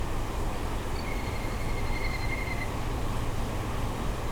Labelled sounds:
Little Grebe (Tachybaptus ruficollis)
- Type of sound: flight call, nocturnal flight call
- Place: Great Britain (near Winchester), Hampshire, England, United Kingdom
- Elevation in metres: 40
- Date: 2020-06-22 23:30